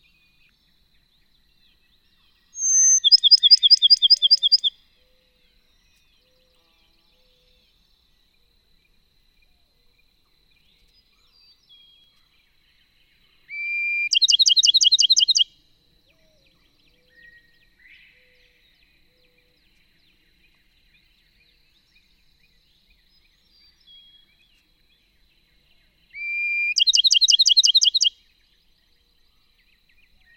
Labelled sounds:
Bachman's Sparrow (Peucaea aestivalis)
- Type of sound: song